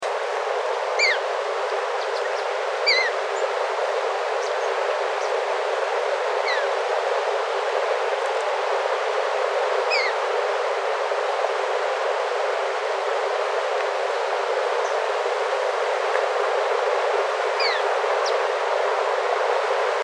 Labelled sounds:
Stout-billed Cinclodes (Cinclodes excelsior)
- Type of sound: call
- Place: Papallacta Pass, Napo, Ecuador
- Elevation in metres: 4100
- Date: 2014-07-10 09:00